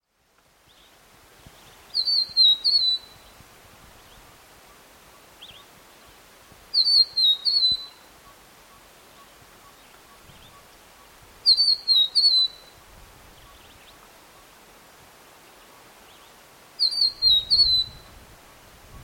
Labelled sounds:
Rufous-naped Lark (Mirafra africana)
- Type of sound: song
- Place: Fish River war graves, Bathurst district, Eastern Cape, South Africa
- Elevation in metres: 150
- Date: 2021-02-13 08:52
- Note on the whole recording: Calling from tree top in open bush